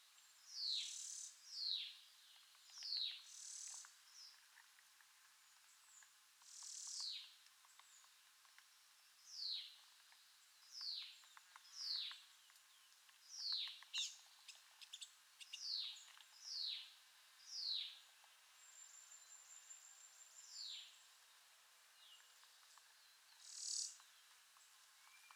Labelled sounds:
Crescent-chested Warbler (Oreothlypis superciliosa)
- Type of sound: song